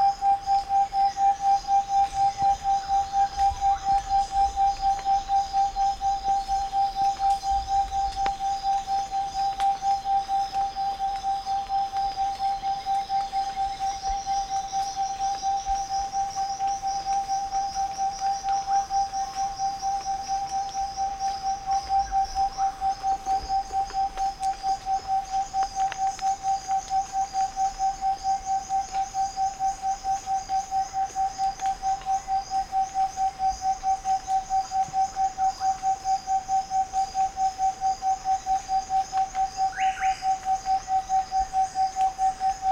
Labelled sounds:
Piping Bellbird (Ornorectes cristatus)
- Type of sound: song